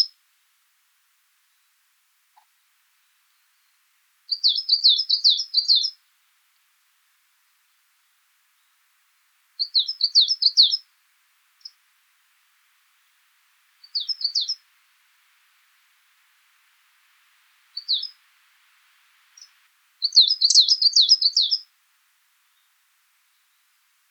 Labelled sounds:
Coal Tit (Periparus ater)
- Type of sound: song